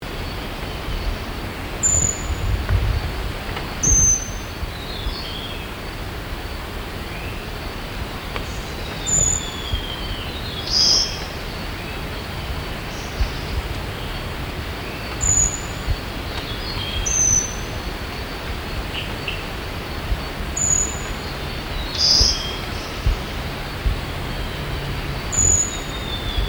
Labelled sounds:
Pygmy Cupwing (Pnoepyga pusilla)
- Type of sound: song
- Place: Mt Slamat, Java, Indonesia
- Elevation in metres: 900
- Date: 1995-06-29 6:00